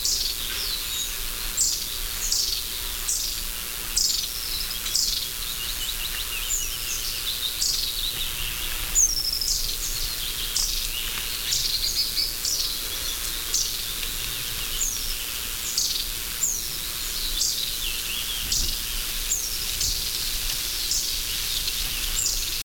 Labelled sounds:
Long-tailed Tit (Aegithalos caudatus)
- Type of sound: call